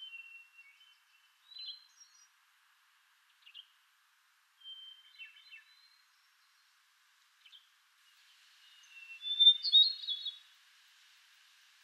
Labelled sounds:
Hermit Thrush (Catharus guttatus)